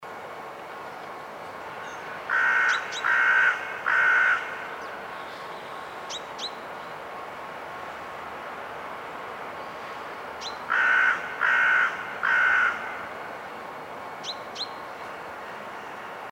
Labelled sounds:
Hooded Crow (Corvus cornix)
- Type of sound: call
- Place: Batumi, Adjara, Georgia
- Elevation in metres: 10
- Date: 2014-10-04 06:00
- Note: habitat: urban area